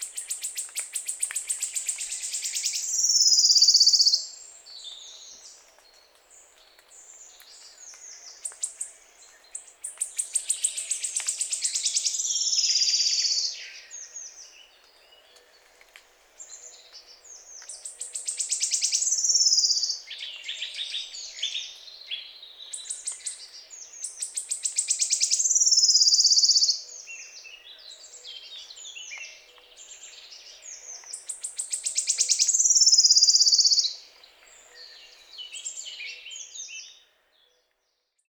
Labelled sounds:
Wood Warbler (Phylloscopus sibilatrix)
- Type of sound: song